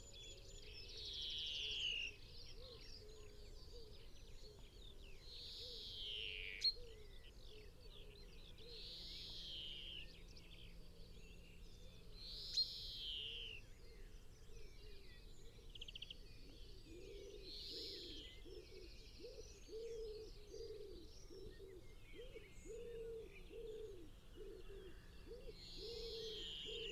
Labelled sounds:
European Greenfinch (Chloris chloris)